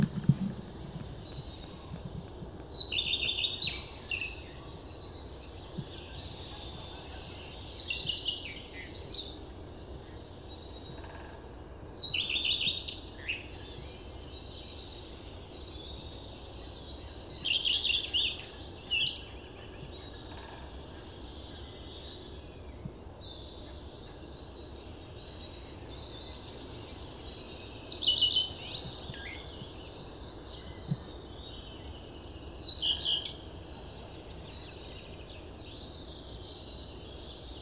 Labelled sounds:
Common Redstart (Phoenicurus phoenicurus)
- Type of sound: song
- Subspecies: phoenicurus
- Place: Baarn, Baarn, Utrecht, Netherlands
- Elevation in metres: 10
- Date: 2021-04-23 09:45